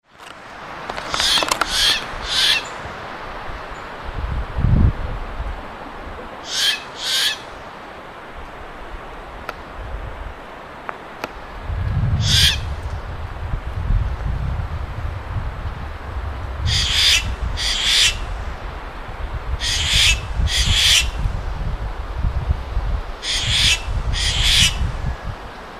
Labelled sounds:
Steller's Jay (Cyanocitta stelleri)
- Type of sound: call
- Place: Montaña Ojo de Agua, San Marcos de Colón, Choluteca, Honduras
- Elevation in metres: 1300
- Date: 2013-12-12 09:30